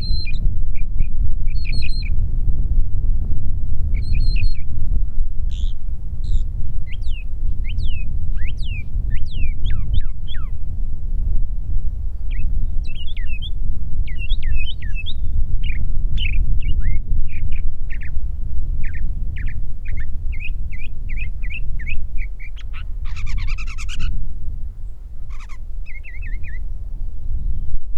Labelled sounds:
Northern Mockingbird (Mimus polyglottos)
- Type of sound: song